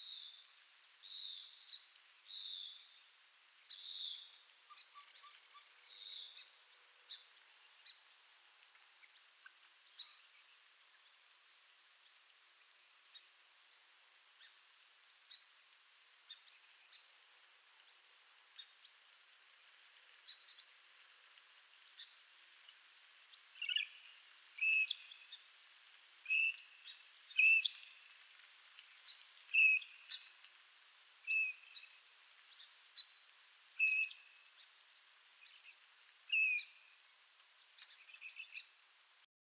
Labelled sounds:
Loggerhead Shrike (Lanius ludovicianus)